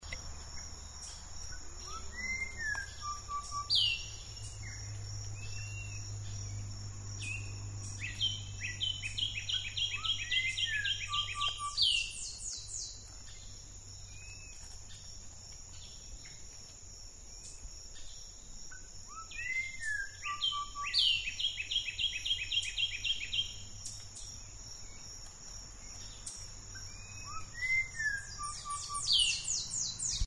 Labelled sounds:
Antioquia Wren (Thryophilus sernai)
- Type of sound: song
- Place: Colombia Corralito, San Jeronimo, Cauca Valley, Antioquia, Colombia
- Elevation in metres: 500
- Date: 2011-05-16 07:00